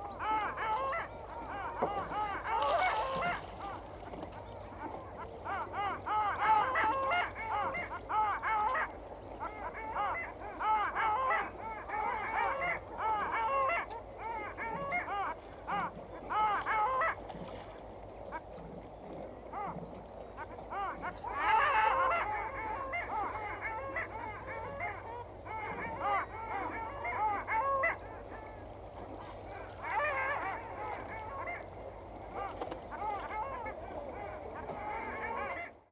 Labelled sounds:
Long-tailed Duck (Clangula hyemalis)
- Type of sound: song